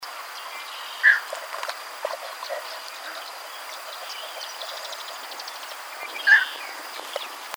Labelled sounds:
Yellow-crowned Night Heron (Nyctanassa violacea)
- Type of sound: call
- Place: Rutherford Beach Rd, Cameron Parish, LA, United States
- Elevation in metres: 0
- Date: 2008-04-12 19:30
- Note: Calls from three birds flying over tidal Spartina marsh. Some wind